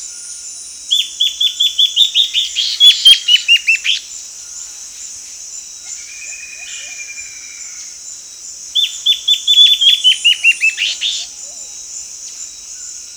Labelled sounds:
Guianan Warbling Antbird (Hypocnemis cantator)
- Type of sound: song